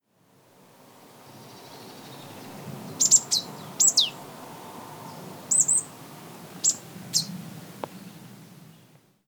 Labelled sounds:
Marsh Tit (Poecile palustris)
- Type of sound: call
- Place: Vigneulles-lès-Hattonchâtel, Meuse, Grand Est, France
- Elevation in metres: 300
- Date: 2017-02-05 10:30